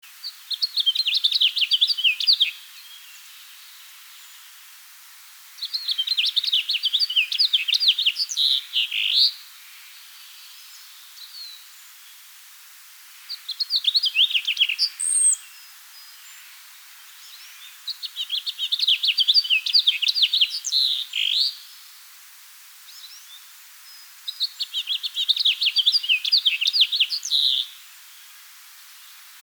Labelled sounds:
House Finch (Haemorhous mexicanus)
- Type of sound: song
- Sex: male
- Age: adult
- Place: Columbia Childrens Arboretum, Portland, Multnomah County, Oregon, United States
- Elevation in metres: 0
- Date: 2020-04-09 13:35